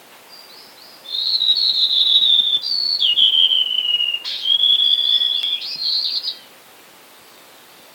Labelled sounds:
White-browed Shortwing (Brachypteryx montana)
- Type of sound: song
- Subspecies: poliogyna
- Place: Luzon; Mt. Polis, Philippines
- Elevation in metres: 1900
- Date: 1985-03-06 07:30
- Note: One in dense undergrowth of open forest slopes below the pass